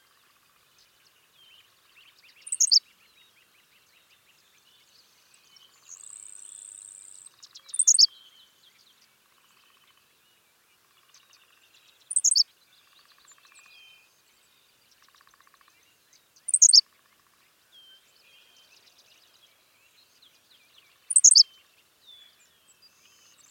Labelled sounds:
Henslow's Sparrow (Centronyx henslowii)
- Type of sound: song